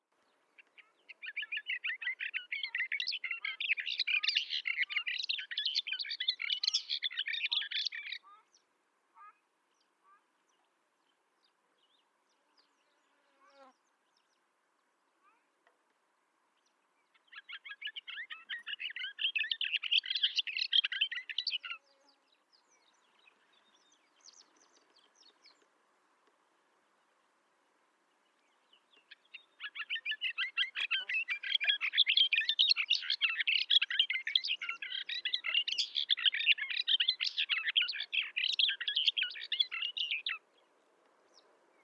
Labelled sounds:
Booted Warbler (Iduna caligata)
- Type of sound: song
- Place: Zhana-Aul, Kosh-Agachsky District, Respúblika Altáy, Russian Federation
- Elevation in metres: 1800
- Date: 2005-06-06 20:00